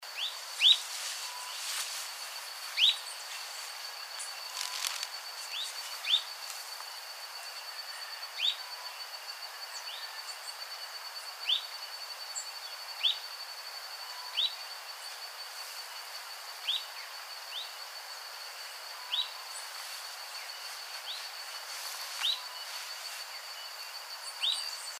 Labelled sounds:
Sooty-headed Tyrannulet (Phyllomyias griseiceps)
- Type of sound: call
- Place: Finca Agroturistica Dulima, LLanitos, Ibague, Tolima, Colombia
- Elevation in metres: 1700
- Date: 2022-02-02 08:53